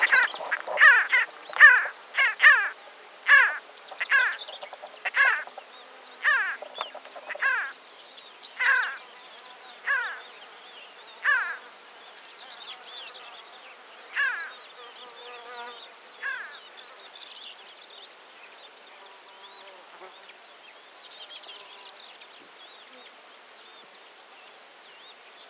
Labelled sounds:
Pin-tailed Sandgrouse (Pterocles alchata)
- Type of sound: call, flight call, flock calling and taking off
- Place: Tudela (near Ablitas), Navarra, Navarra, Spain
- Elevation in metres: 380
- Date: 2018-07-03 07:00